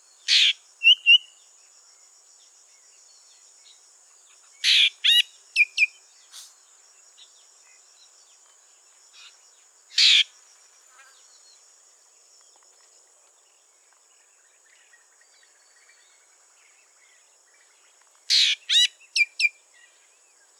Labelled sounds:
Black Drongo (Dicrurus macrocercus)
- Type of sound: song